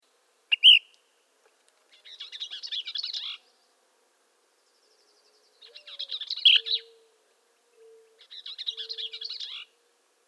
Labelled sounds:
Ash-throated Flycatcher (Myiarchus cinerascens)
- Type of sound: call
- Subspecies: cinerascens
- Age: adult
- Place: Round Valley, Chiricahua Mountains, Cochise Co., Arizona, United States
- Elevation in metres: 1300
- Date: 2020-04-06 07:36
- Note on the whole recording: calling from three exposed and semi-exposed perches 8 m up in a leafless small sycamore and 7 m up on top of a small juniper; the Ash-throated calls are mixed with burry Gray Flycatcher (and one peer at 1:59) from 1:58 to 2:40, when they were in the same tree; no other Ash-throated in view; spring bird that would have returned within the last two weeks, and is presumably setting up a territory